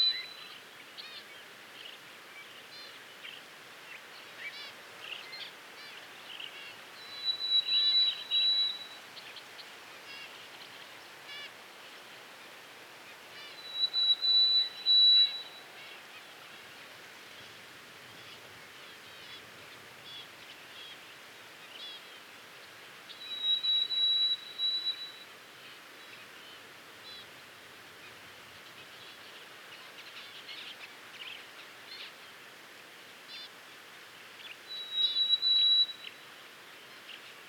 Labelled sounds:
Pied Honeyeater (Certhionyx variegatus)
- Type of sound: song